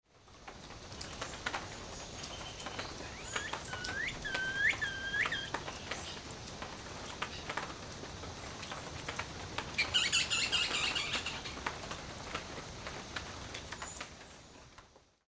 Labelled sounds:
Northern Barred Woodcreeper (Dendrocolaptes sanctithomae)
- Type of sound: alarm call, call
- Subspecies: hesperius
- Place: Bahía Ballena (near Quebrada), Pérez Zeledón, Provincia de Puntarenas, Costa Rica
- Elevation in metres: 60
- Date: 2021-07-21 14:00